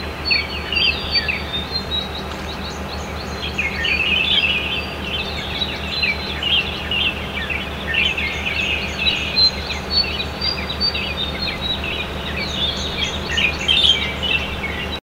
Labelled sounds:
Light-vented Bulbul (Pycnonotus sinensis)
- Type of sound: call